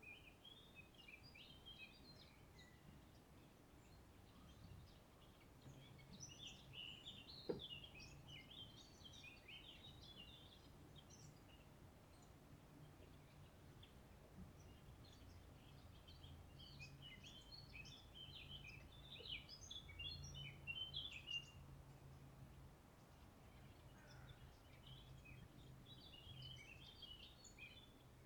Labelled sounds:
Common Chiffchaff (Phylloscopus collybita)